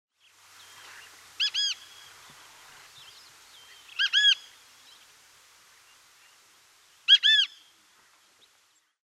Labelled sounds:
Rouget's Rail (Rougetius rougetii)
- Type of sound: song
- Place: Sanetti Plateau, Bale mountains, Ethiopia
- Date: 2015-12-10 7:00